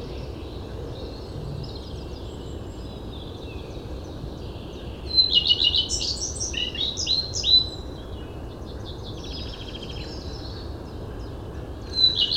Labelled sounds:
Common Redstart (Phoenicurus phoenicurus)
- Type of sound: song